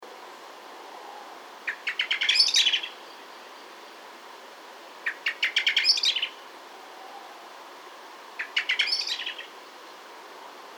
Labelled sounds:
Common Blackbird (Turdus merula)
- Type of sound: song
- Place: Great Britain (near Hexham), Northumberland, England, United Kingdom
- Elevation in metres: 150
- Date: 2022-02-25 18:00